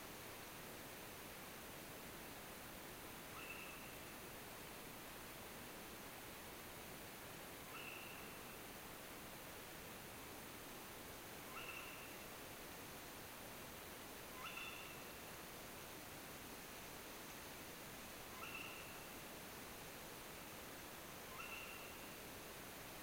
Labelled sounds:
Tawny Owl (Strix aluco)
- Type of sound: call